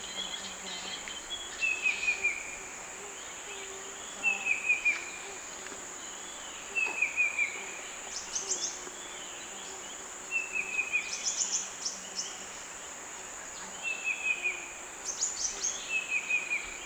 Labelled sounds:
Banded Bay Cuckoo (Cacomantis sonneratii)
- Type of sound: song
- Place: THL. Petchaburi, Kaeng Krachan NP., Baan Krang Campsite., Thailand
- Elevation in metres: 320
- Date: 2023-02-08 09:06